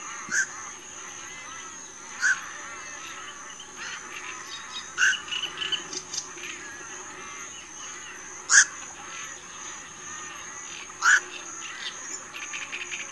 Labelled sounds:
Black-crowned Night Heron (Nycticorax nycticorax)
- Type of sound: flight call
- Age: adult
- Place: Montsià (near Els Muntells), Tarragona, Catalunya, Spain
- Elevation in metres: 0
- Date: 2022-05-19 20:30